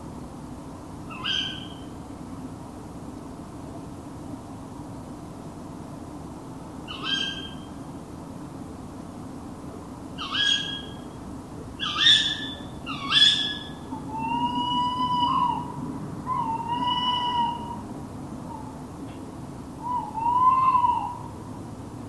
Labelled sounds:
Tawny Owl (Strix aluco)
- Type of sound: call